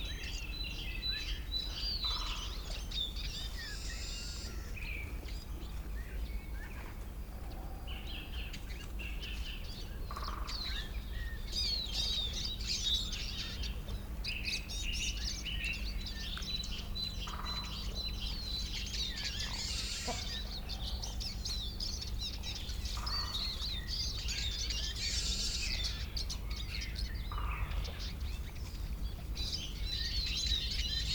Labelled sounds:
Eurasian Siskin (Spinus spinus)